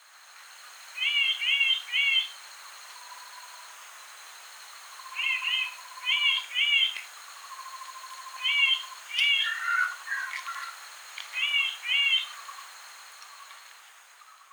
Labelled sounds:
Grey-eyed Bulbul (Iole propinqua)
- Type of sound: call
- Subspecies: propinqua
- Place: Nam Kat Yorla Pa (resort area), Oudomxay, Laos
- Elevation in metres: 750
- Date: 2021-03-07 17:30
- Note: Only seen briefly and poorly, in dense thickets on edge of plantation